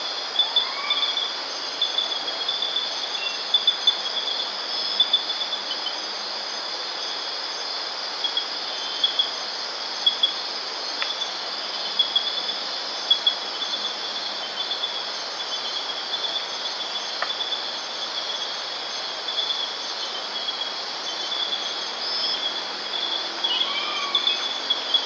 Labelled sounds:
Mottled Owl (Strix virgata)